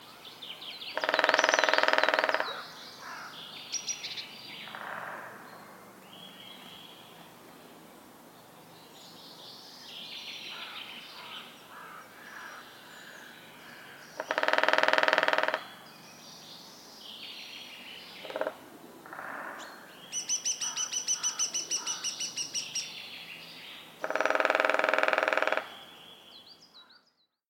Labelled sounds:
Lesser Spotted Woodpecker (Dryobates minor)
- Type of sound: drumming, song
- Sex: male
- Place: Wileroltigen, Laupen, Bern, Switzerland
- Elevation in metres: 550
- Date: 2018-03-25 11:30
- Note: same ind. as XC407219